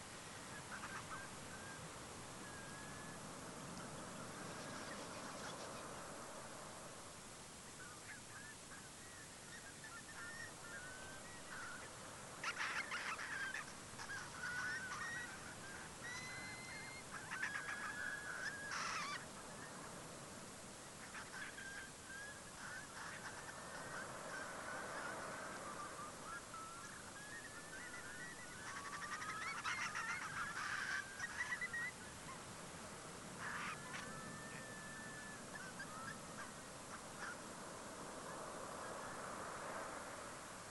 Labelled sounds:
Eurasian Whimbrel (Numenius phaeopus)
- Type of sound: chatter